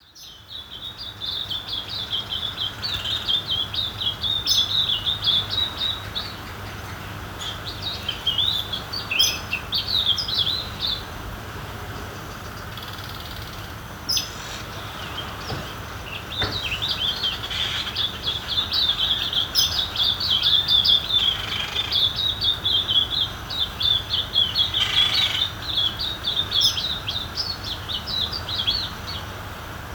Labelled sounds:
Silvereye (Zosterops lateralis)
- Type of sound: song
- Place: Coral Sea, Gladstone Regional, Queensland, Australia
- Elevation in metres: 10
- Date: 2023-11-09 17:00